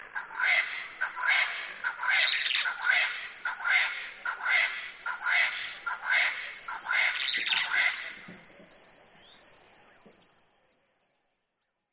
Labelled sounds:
Double-spurred Spurfowl (Pternistis bicalcaratus)
- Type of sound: song
- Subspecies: bicalcaratus
- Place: Île du Lamantin, Parc du W, Niger
- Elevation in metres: 180
- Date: 2018-12-12 06:00